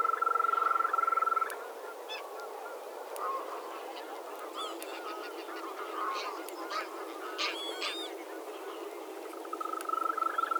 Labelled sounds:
Green Toad (Bufotes viridis)
- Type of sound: advertisement call